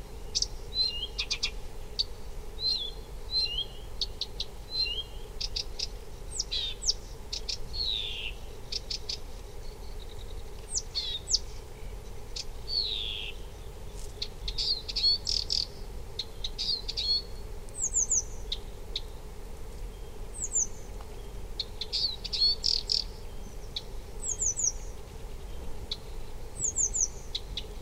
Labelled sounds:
Blyth's Reed Warbler (Acrocephalus dumetorum)